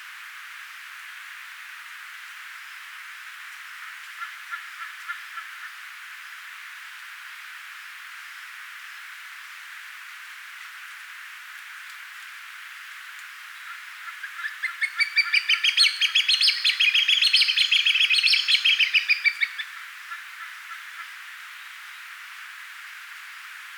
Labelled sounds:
Crowned Hornbill (Lophoceros alboterminatus)
- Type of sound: song